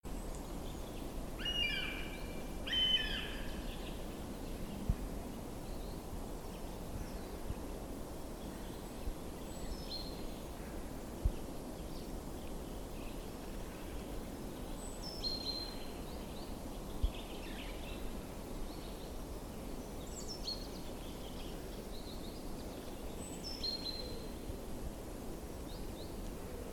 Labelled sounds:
Northern Goshawk (Accipiter gentilis)
- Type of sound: call
- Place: Munte, Torrekensstraat Belgium, Belgium
- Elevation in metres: 50
- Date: 2019-02-15 11:00
- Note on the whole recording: Calling pair at nesting site. (the location is kept vague) - indication on map not accurate